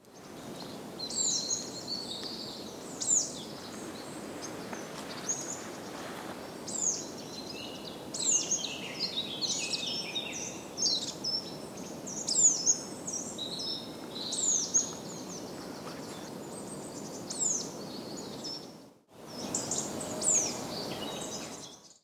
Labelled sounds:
European Crested Tit (Lophophanes cristatus)
- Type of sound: call
- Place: Heemskerk, Heemskerk, Noord-Holland, Netherlands
- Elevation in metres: 0
- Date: 2017-07-04 07:30